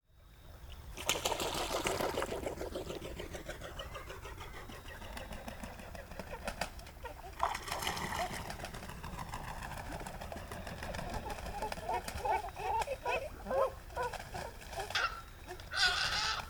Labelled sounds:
Black-faced Cormorant (Phalacrocorax fuscescens)
- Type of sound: call
- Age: adult, uncertain
- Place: Lake Alexandrina, Near Poltalloch and Narrung Ferry, Coorong District Council, South Australia, Australia
- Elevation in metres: 0
- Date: 2020-02-01 22:00
- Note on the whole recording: Identification as Black-Faced Cormorants (Phalacrocorax fuscescens) may not be correct. Would appreciate confirmation or correction. Several birds flying up individually from the water surface of Lake Alexandrina to land on the branches of a tree beside the water, where a fairly large group of the same birds was already settled (roosting). Each time a bird landed and settled in amongst the others, the other birds would make the gentle 'cooing' vocalisations heard in the recording. Various other waterbird species audible in the far distance (including pelicans). The quiet humming sound in the background is from machinery associated with the nearby Narrung Ferry